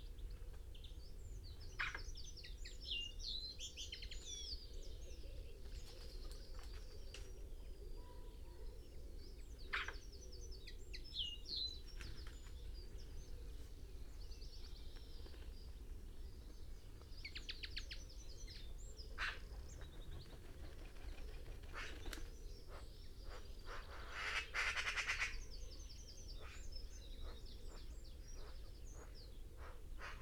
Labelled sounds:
Eurasian Magpie (Pica pica)